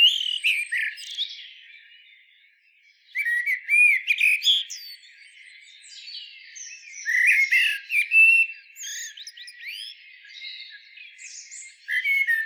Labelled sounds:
Common Blackbird (Turdus merula)
- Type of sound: song